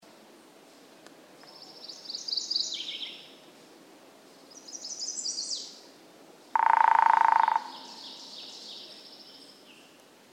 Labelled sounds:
Mourning Warbler (Geothlypis philadelphia)
- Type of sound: song
- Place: Caroline (near Brooktondale), Tompkins County, New York, United States
- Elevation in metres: 460
- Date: 2020-06-14 08:00
- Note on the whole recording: Hairy wood pecker was constantly drumming territorial drum